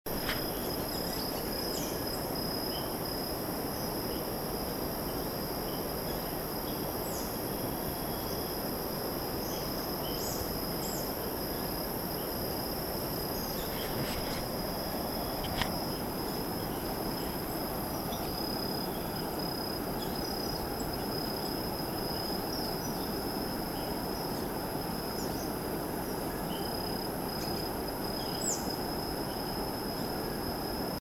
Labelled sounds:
Palm Tanager (Thraupis palmarum)
- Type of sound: song
- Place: San Pedro (i.e. Cock of the Rock Lodge), Manu Road (1500-1700), Peru
- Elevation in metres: 1200
- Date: 2011-11-11 08:00